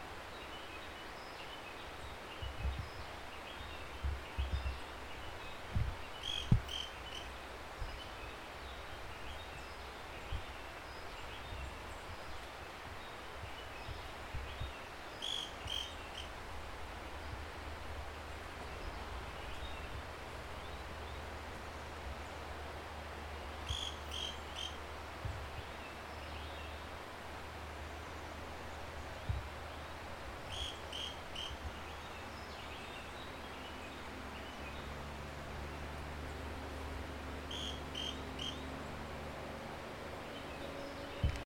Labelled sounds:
Scale-crested Pygmy Tyrant (Lophotriccus pileatus)
- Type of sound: song